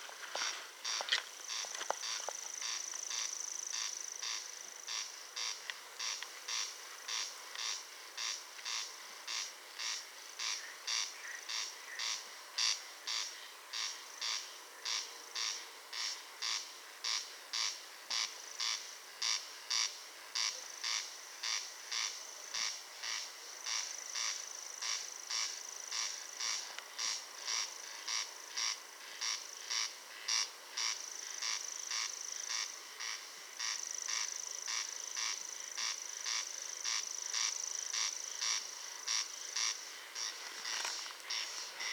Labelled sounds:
Common Grasshopper Warbler (Locustella naevia)
- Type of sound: song